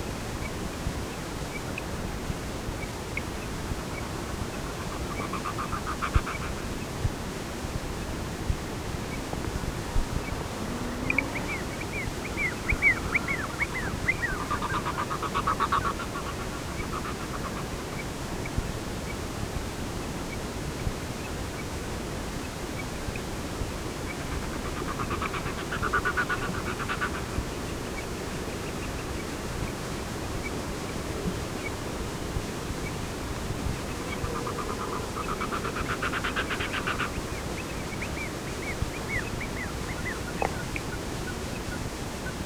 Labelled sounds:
Noble Snipe (Gallinago nobilis)